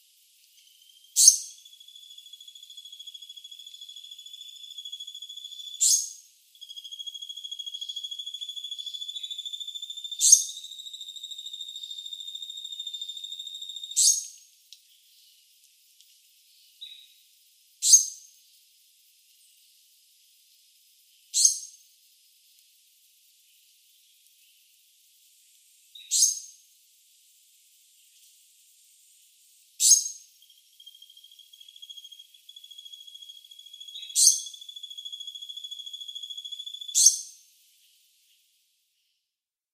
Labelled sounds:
Black-cheeked Gnateater (Conopophaga melanops)
- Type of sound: call, song
- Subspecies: melanops
- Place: Reserva Ecológica de Guapi Açu (REGUA), RJ, Brazil
- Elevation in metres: 30
- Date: 2015-08-22 08:30